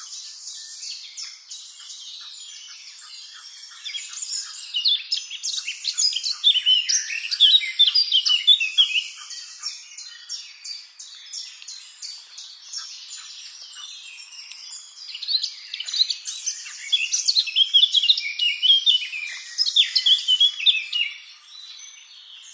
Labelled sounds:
Eurasian Blackcap (Sylvia atricapilla)
- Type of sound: song